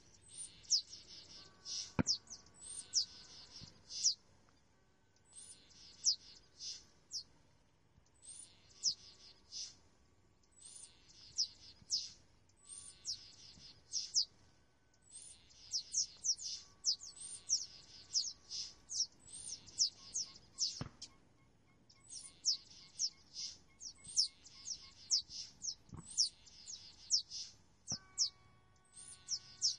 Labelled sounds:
Black-headed Weaver (Ploceus melanocephalus)